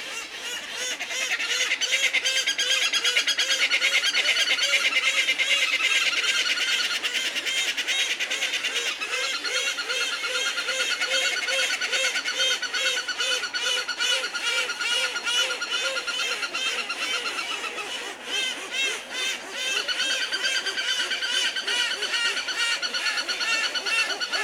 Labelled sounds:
Westland Petrel (Procellaria westlandica)